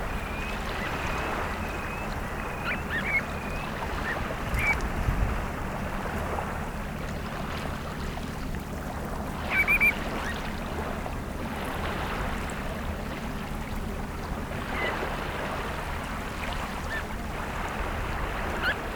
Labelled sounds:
Terek Sandpiper (Xenus cinereus)